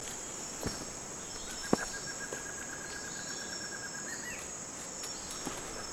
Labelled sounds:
Black-crowned Antshrike (Thamnophilus atrinucha)
- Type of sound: song
- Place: La Chocoana, Guachalito, Nuquí, Chocó, Colombia
- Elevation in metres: 10